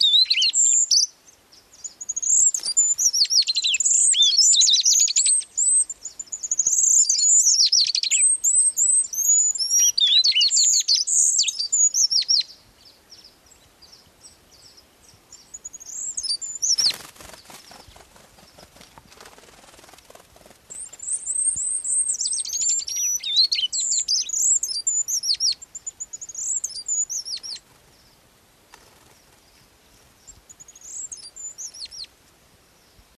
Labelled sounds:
Pale-naped Brushfinch (Atlapetes pallidinucha)
- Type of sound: song